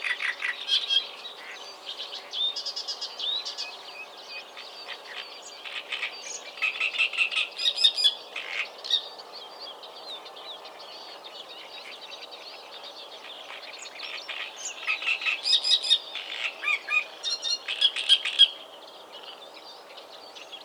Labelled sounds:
Great Reed Warbler (Acrocephalus arundinaceus)
- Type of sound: song